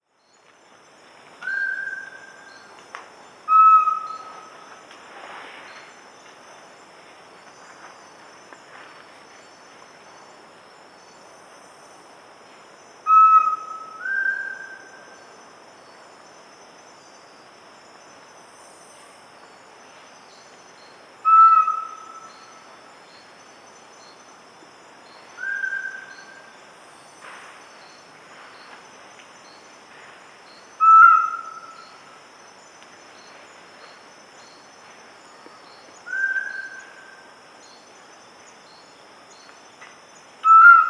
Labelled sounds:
Sulawesi Scops Owl (Otus manadensis)
- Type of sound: duet, song
- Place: Sulawesi: Tangkoko lowlands, Indonesia
- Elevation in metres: 20
- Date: 2023-07-25 18:27